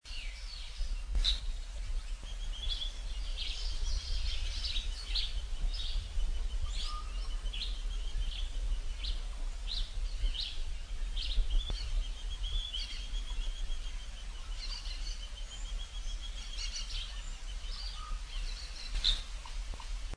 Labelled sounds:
Giant Cowbird (Molothrus oryzivorus)
- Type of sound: call
- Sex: female
- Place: Summit Gardens, Ancón, Panamá, Panama
- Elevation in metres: 90
- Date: 1987-03-12 08:00
- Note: At begining and end: two calls of a female Giant Cowbird around nests of Crested Oropendola